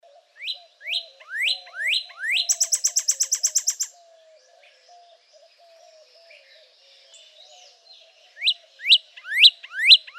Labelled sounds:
Northern Cardinal (Cardinalis cardinalis)
- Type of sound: call, song
- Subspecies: affinis
- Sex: female, male
- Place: Presa Chiculi, Rio Yaqui, Sonora, Mexico
- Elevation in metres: 40
- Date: 2018-05-09 08:36
- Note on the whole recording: male singing, female chipping